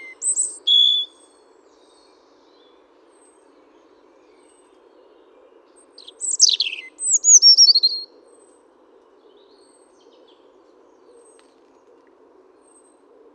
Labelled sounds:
European Robin (Erithacus rubecula)
- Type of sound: song